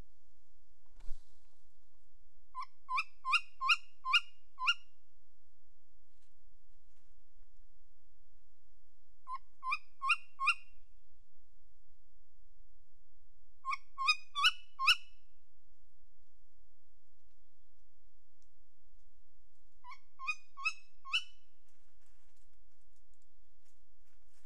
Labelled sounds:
Tawny Owl (Strix aluco)
- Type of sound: call